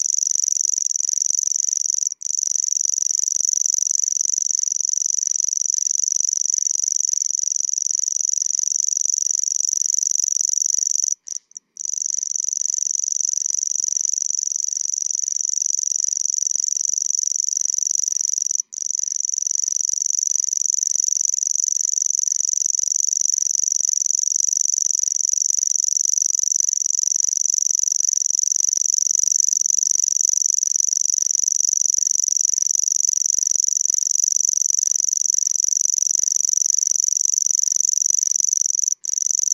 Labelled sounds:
Common Grasshopper Warbler (Locustella naevia)
- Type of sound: song